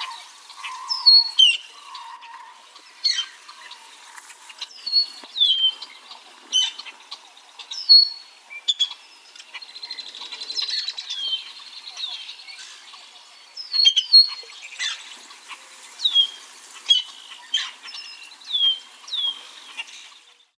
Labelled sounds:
Virginia Rail (Rallus limicola)
- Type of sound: alarm call